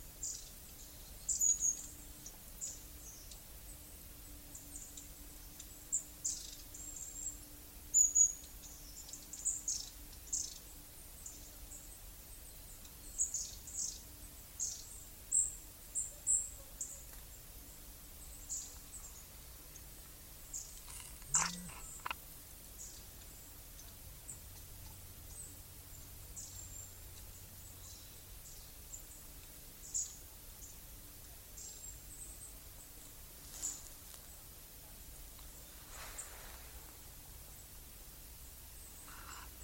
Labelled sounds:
Long-tailed Tit (Aegithalos caudatus)
- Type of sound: flight call